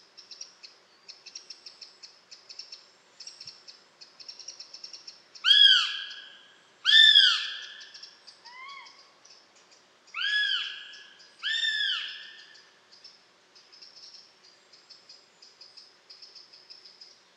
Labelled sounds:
Northern Goshawk (Accipiter gentilis)
- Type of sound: begging call